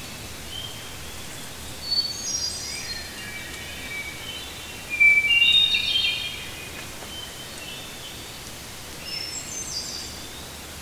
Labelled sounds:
Hermit Thrush (Catharus guttatus)